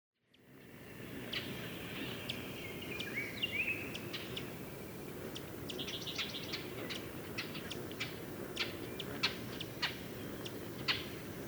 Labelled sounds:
Scott's Oriole (Icterus parisorum)
- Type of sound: call, song
- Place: Laguna Meadows Trail, Big Bend National Park, Brewster Co., Texas, United States
- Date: 2011-06-18 13:20
- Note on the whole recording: two call types (one faint) plus interaction with Lucifer Sheartail